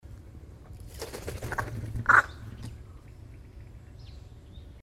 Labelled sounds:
Squacco Heron (Ardeola ralloides)
- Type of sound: flight call
- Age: adult
- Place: Embassament d'Utxesa-Secà, Segrià, Catalunya, Spain
- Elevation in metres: 150
- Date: 2023-08-10 08:00